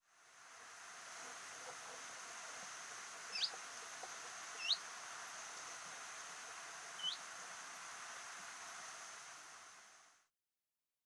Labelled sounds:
Willow Warbler (Phylloscopus trochilus)
- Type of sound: call
- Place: Landsort, Nynäshamn Municipality, Stockholms län, Sweden
- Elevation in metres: 10
- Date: 2021-08-29 10:00